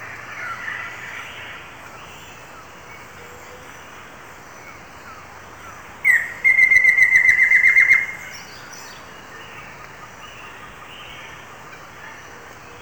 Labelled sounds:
Mayan Antthrush (Formicarius moniliger)
- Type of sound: song